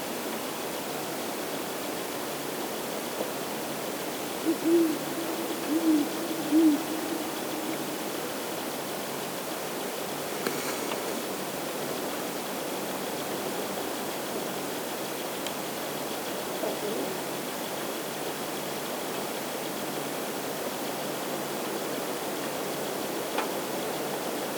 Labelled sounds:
Great Horned Owl (Bubo virginianus)
- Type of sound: song